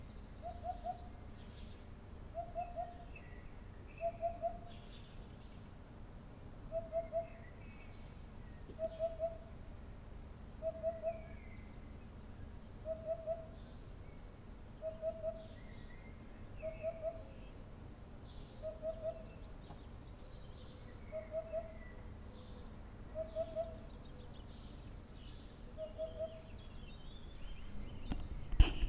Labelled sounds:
Eurasian Hoopoe (Upupa epops)
- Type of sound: song
- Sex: male
- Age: adult
- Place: Précy-sous-Thil, Côte-d'Or, Bourgogne-Franche-Comté, France
- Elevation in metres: 320
- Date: 2021-05-01 20:15